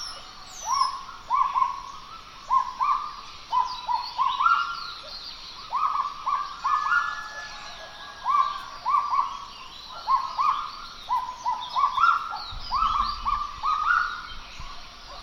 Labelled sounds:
Kagu (Rhynochetos jubatus)
- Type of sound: song